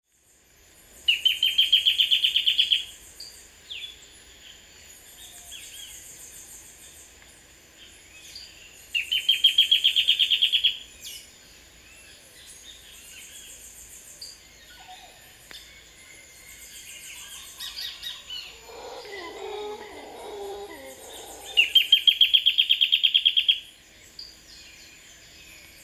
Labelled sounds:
Dusky Antbird (Cercomacroides tyrannina)
- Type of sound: song
- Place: STRI laboratory, Isla Colon, Bocas del Toro, Panama
- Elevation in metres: 0
- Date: 2014-03-14 07:30